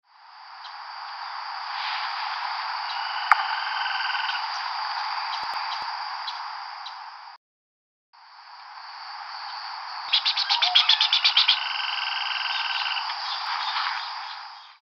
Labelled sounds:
Golden-olive Woodpecker (Colaptes rubiginosus)
- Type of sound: call
- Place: Rio Manzinga, Orizaba, Mexico
- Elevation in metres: 1040
- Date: 2016-02-29 17:00
- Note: Calling from near ground level in humid shade coffee understory. A clear rendition first and the second time in response to pishing. Considered Long-billed Gnatwren? ID from Dan Lane and Andrew Spencer